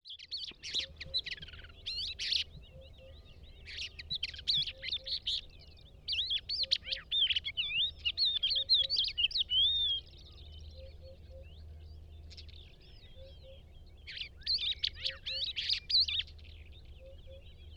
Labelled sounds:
Thekla's Lark (Galerida theklae)
- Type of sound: song
- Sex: male
- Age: adult
- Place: Páramos del Duratón (near Burgomillodo), Segovia, Castilla y León, Spain
- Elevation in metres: 1000
- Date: 2022-05-06 08:00
- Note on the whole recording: Bird perched on a juniper tree and at the end of the recording, flies. Habitat: paramos. Background: Upupa epops, Chersophilus duponti)